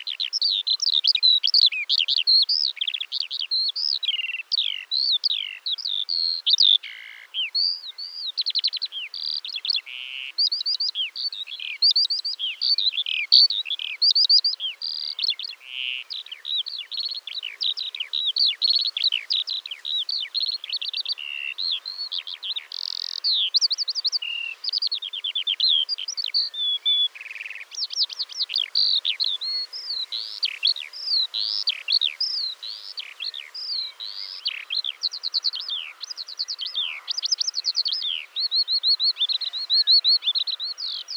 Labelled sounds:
Eurasian Skylark (Alauda arvensis)
- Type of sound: song